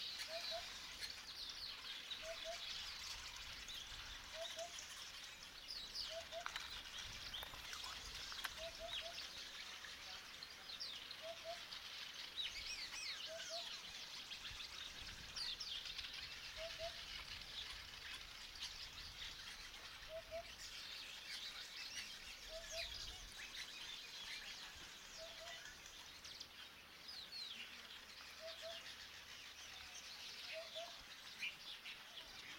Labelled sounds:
African Hoopoe (Upupa africana)
- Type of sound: call
- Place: Ol Popong, near Naivasha, Nakuru County, Kenya
- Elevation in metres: 2000
- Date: 2018-02-25 12:00